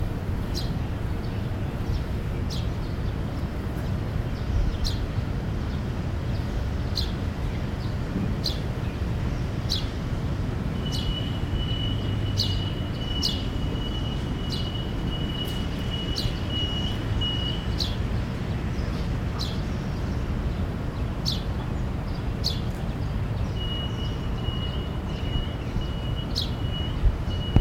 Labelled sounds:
Eurasian Tree Sparrow (Passer montanus)
- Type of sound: call
- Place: 台灣大學校總區, Taiwan
- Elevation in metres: 10
- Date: 2022-07-07 11:06